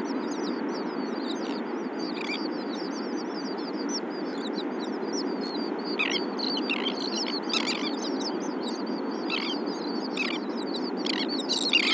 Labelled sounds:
Elegant Tern (Thalasseus elegans)